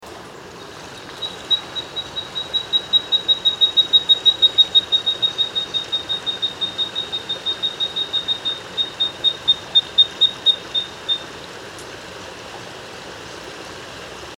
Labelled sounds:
Eastern Spinebill (Acanthorhynchus tenuirostris)
- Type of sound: song
- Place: Sheffield, Kentish Council, Tasmania, Australia
- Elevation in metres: 340
- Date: 2020-07-02 09:00